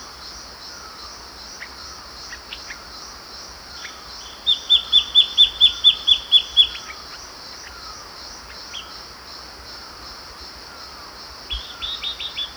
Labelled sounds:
Himalayan Cutia (Cutia nipalensis)